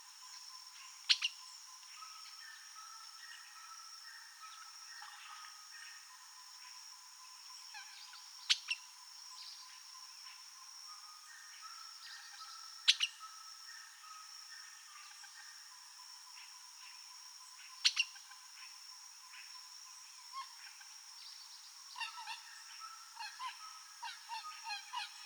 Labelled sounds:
Streaked Flycatcher (Myiodynastes maculatus)
- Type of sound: call